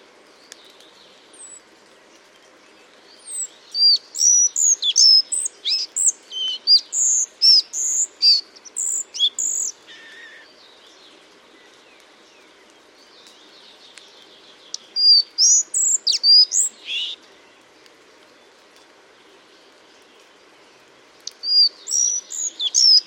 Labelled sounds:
Collared Flycatcher (Ficedula albicollis)
- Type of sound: song